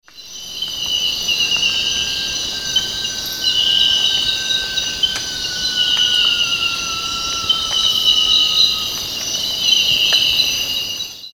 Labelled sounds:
White-winged Potoo (Nyctibius leucopterus)
- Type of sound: song
- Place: ExplorNapo and ACTS, Loreto, Peru
- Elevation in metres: 100
- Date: 2011-08-12 5:32